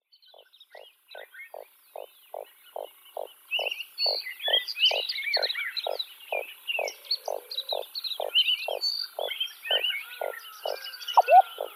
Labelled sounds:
Rufous-cheeked Nightjar (Caprimulgus rufigena)
- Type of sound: call, fowl
- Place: City of Matlosana (near Klerksdorp), Southern DC, North West, South Africa
- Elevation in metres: 1400
- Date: 2021-11-13 04:30